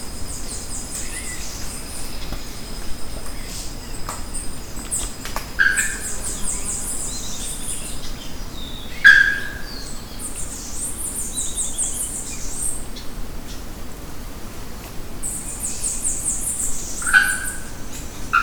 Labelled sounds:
Bare-throated Bellbird (Procnias nudicollis)
- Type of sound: call